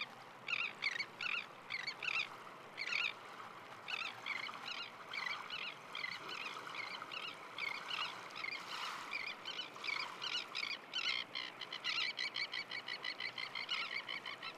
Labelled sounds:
Elegant Tern (Thalasseus elegans)